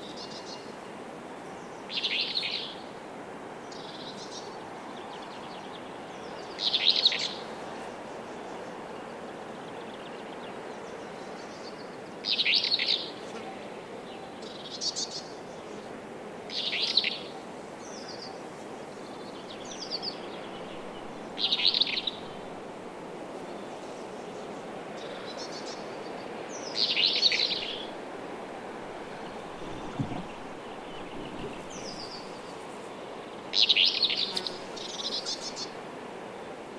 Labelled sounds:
Eastern Black-eared Wheatear (Oenanthe melanoleuca)
- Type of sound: song